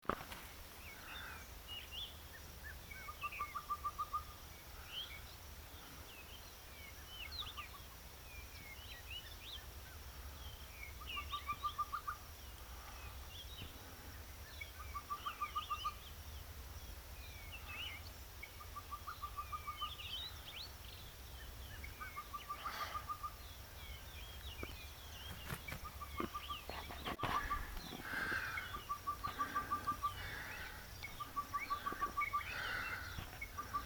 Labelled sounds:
Olive Bushshrike (Chlorophoneus olivaceus)
- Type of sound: song
- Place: Hwiti Mountain, Haernertsburg, Limpopo, South Africa
- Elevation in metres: 1800
- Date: 2022-11-17 07:30